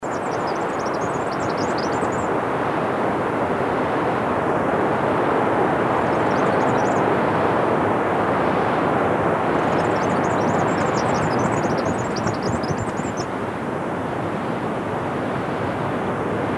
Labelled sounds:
Citrine Warbler (Myiothlypis luteoviridis)
- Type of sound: song
- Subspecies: euophrys
- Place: La Paz: Sayani, Zongo Valley, Bolivia
- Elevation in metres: 2600
- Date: 1987-04-10
- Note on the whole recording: Ref. tape 3B 302-310